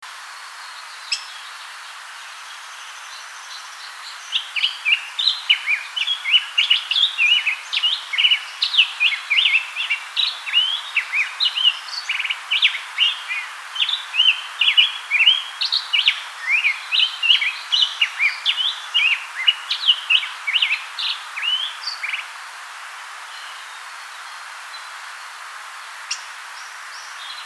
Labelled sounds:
Black-headed Grosbeak (Pheucticus melanocephalus)
- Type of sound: call, song
- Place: 2310 North Wygant Street, North Portland, Multnomah County, Oregon, United States
- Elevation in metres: 60
- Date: 2019-05-05 09:51